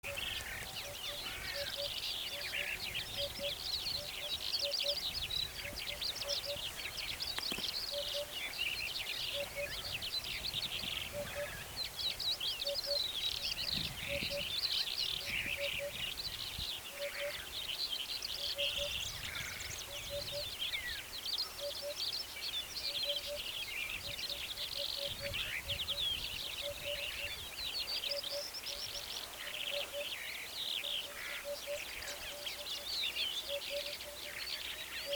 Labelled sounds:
Eurasian Hoopoe (Upupa epops)
- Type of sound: song
- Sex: male
- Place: Yrgyz District, Aktobe, Kazakhstan
- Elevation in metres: 120
- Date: 2014-05-17 04:30